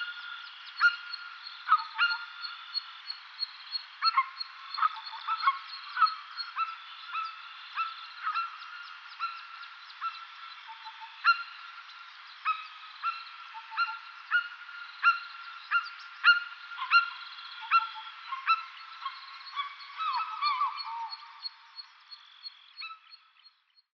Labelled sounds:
African Fish Eagle (Haliaeetus vocifer)
- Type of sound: call
- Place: Mount Zebra NP (near Mount Zebra National Park), Chris Hani District Municipality, Eastern Cape, South Africa
- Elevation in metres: 1200
- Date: 2022-12-07 08:22